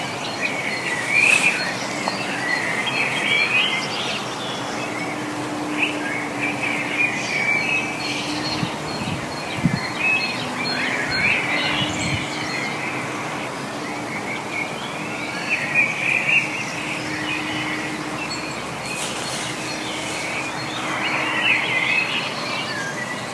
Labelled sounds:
Great Tit (Parus major)
- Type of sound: song
- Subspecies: major
- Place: Puilboreau, La Rochelle, Charente-Maritime, Nouvelle-Aquitaine, France
- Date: 2016-03-31 06:10
- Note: Distant